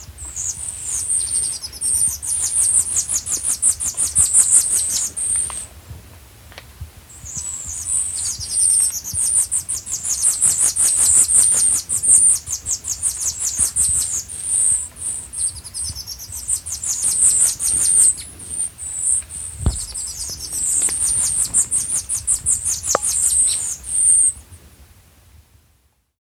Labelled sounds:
Tanager Finch (Oreothraupis arremonops)
- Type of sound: song